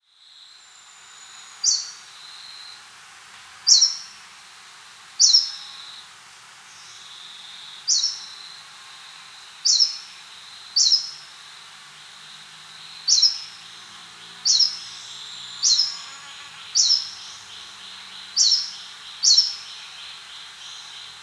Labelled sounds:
Hume's Leaf Warbler (Phylloscopus humei)
- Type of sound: call
- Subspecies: mandelli
- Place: Wanautian Phayaphiphak, Khun Tan District, Chiang Rai, Thailand
- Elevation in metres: 1200
- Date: 2023-12-30 14:25